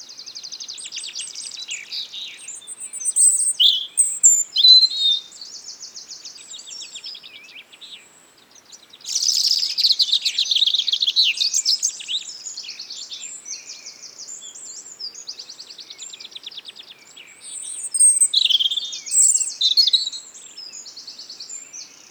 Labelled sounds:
European Robin (Erithacus rubecula)
- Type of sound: song